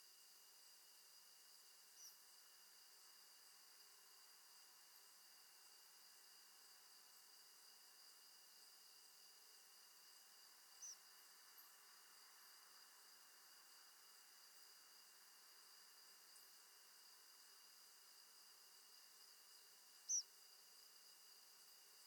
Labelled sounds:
Tree Pipit (Anthus trivialis)
- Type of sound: nocturnal flight call
- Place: Baix Camp (near Riudecols), Tarragona, Catalunya, Spain
- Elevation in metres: 320
- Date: 2020-08-20 01:30